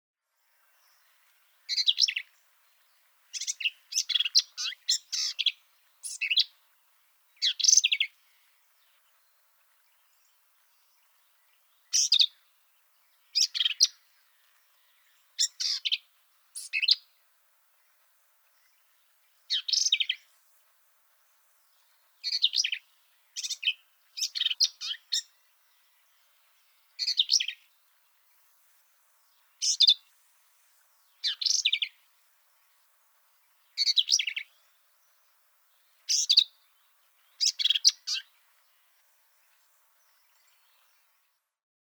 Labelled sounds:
Black-capped Vireo (Vireo atricapilla)
- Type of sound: song
- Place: Kickapoo Cavern State Park, Texas, United States
- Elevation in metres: 550
- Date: 2012-04-08 10:18